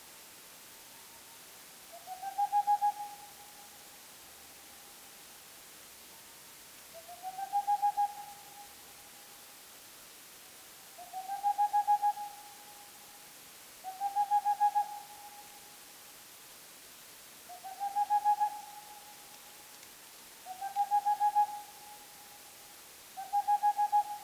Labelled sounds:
Boreal Owl (Aegolius funereus)
- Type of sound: song